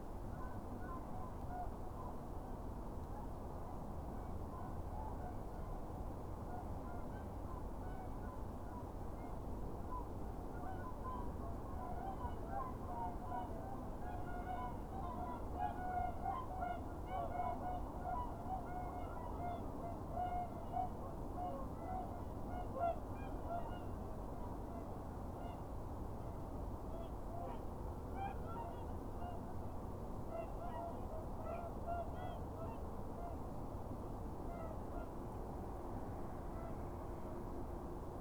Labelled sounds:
Whooper Swan (Cygnus cygnus)
- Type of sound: nocturnal flight call